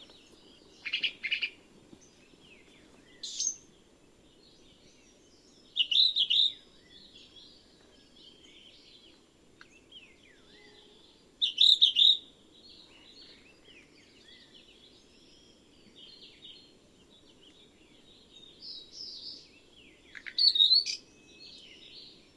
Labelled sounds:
Firethroat (Calliope pectardens)
- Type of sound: song